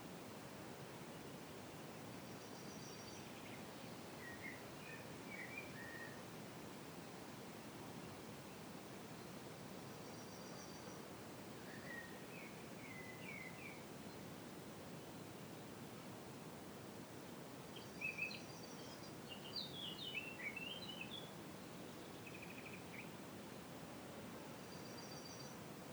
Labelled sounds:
Eurasian Blackcap (Sylvia atricapilla)